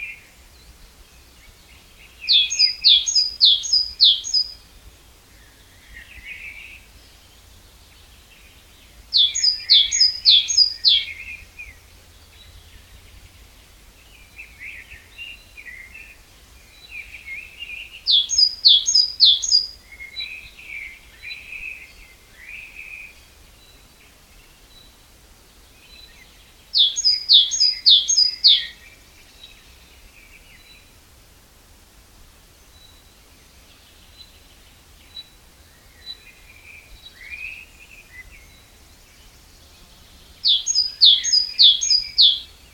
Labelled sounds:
Great Tit (Parus major)
- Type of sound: song